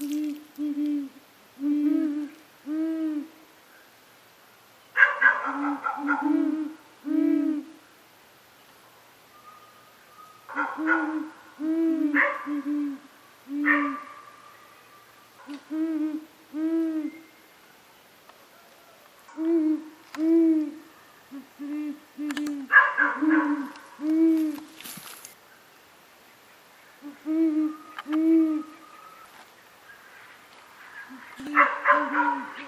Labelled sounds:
Great Horned Owl (Bubo virginianus)
- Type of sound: song